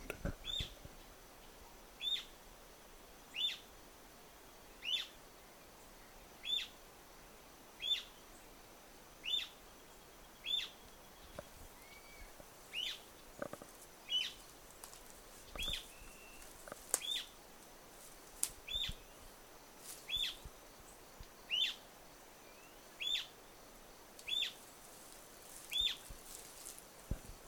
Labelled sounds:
Rufous-tailed Jacamar (Galbula ruficauda)
- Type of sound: call
- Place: TCU Research Station, Costa Rica
- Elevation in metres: 750
- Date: 2011-03-15 16:00
- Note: Unseen bird, calls coming from thick secondary forest understory